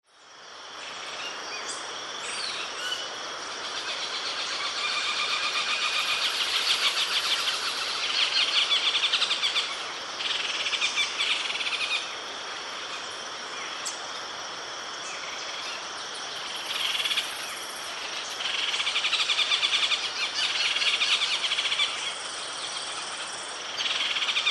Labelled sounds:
Yellow-tufted Woodpecker (Melanerpes cruentatus)
- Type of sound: song
- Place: Palanda, Zamora Chinchipe, Ecuador
- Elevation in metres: 1400
- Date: 2016-10-15 17:30